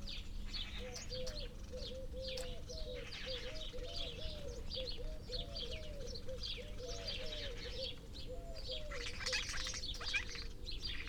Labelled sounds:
Common Starling (Sturnus vulgaris)